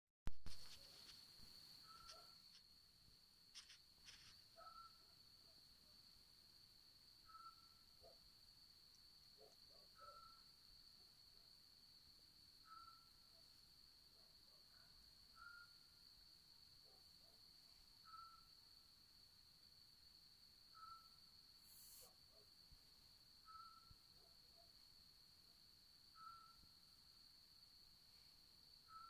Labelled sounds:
Eurasian Scops Owl (Otus scops)
- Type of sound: call
- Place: Albeștii Pământeni, Comuna Albeștii de Argeș, Județul Argeș, Romania
- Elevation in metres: 500
- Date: 2020-05-10 23:00